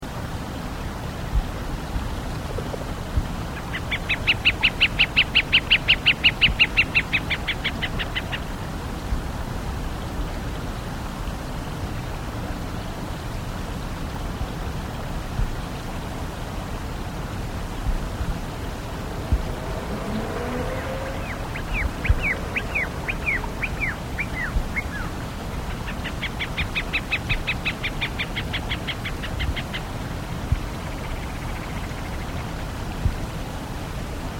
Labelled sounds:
Jameson's Snipe (Gallinago jamesoni)
- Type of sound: calling birds on the ground, and a displaying bird up in the air
- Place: Río Milluni high camp, near Titi Amaya; Inquisivi, La Paz, Bolivia
- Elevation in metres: 3650
- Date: 1993-11-23 19:35